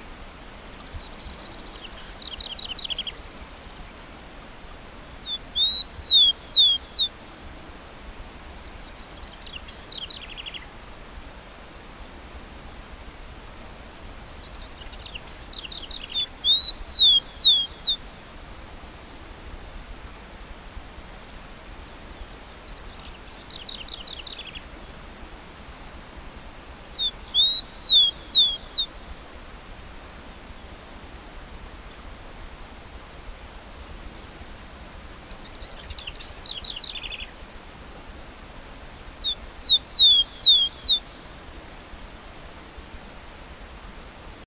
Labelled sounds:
Rufous-collared Sparrow (Zonotrichia capensis)
- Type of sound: song